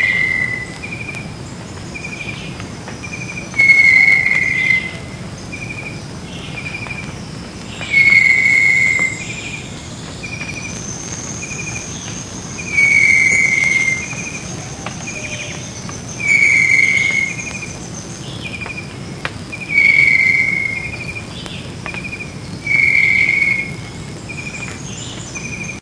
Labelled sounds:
Little Tinamou (Crypturellus soui)
- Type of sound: song